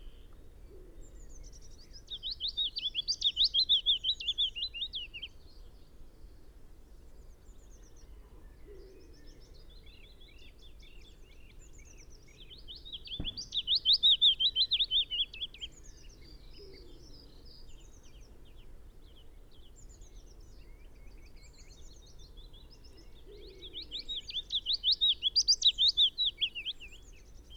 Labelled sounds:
Willow Warbler (Phylloscopus trochilus)
- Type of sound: song
- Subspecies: trochilus
- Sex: male
- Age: adult
- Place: Ryedale District (near West Lutton), North Yorkshire, England, United Kingdom
- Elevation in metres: 90
- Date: 2022-05-18 07:29